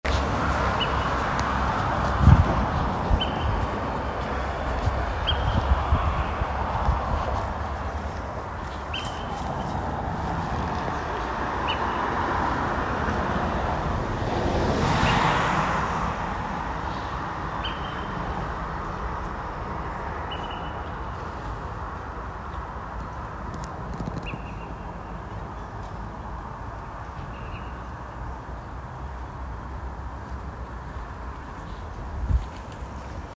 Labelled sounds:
Little Owl (Athene noctua)
- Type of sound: call
- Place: Batıkent, Eskisehir, Turkey
- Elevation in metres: 800
- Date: 2022-11-20 18:00